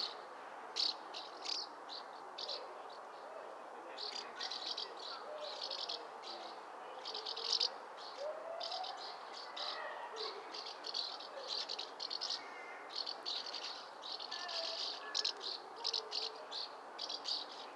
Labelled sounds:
Common House Martin (Delichon urbicum)
- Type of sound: flight call